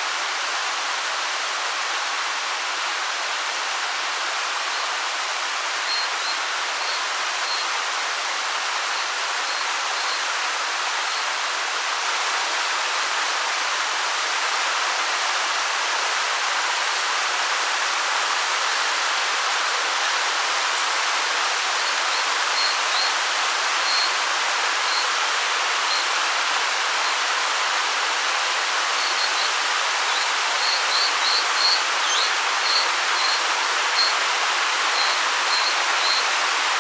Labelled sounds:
White-capped Dipper (Cinclus leucocephalus)
- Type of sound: call